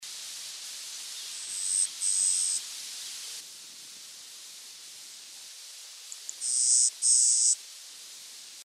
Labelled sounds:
Yellow-browed Sparrow (Ammodramus aurifrons)
- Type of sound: song
- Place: Rio Araguaia, Parque Estadual do Cantão, Pium, Tocantins, Brazil
- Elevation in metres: 165
- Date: 1999-09-27 10:31